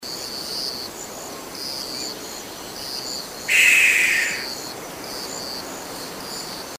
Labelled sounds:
Golden-green Woodpecker (Piculus chrysochloros)
- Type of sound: call
- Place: Estancia El cachape, Chaco, Argentina
- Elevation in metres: 60
- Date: 2015-11-29 15:00